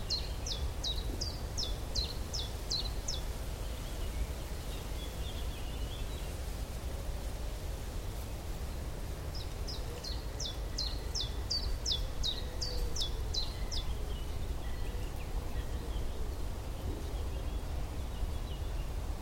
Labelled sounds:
Common Chiffchaff (Phylloscopus collybita)
- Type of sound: song